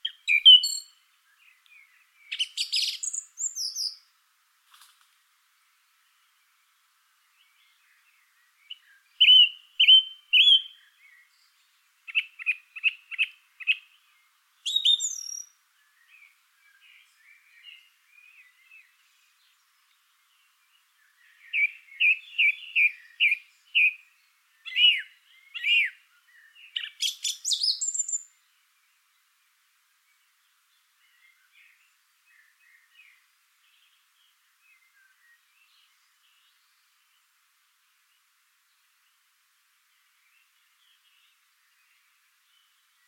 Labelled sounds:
Song Thrush (Turdus philomelos)
- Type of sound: song